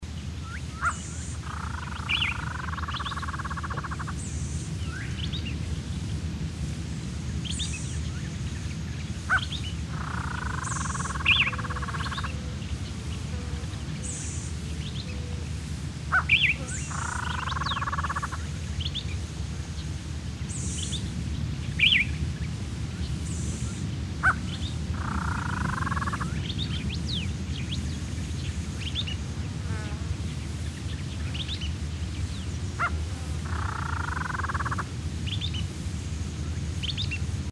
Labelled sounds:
Collared Antshrike (Thamnophilus bernardi)
- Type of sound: call
- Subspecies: bernardi
- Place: Guayas: 3 km E Pacoa Beach, Ecuador
- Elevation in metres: 10
- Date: 2003-02-16 07:40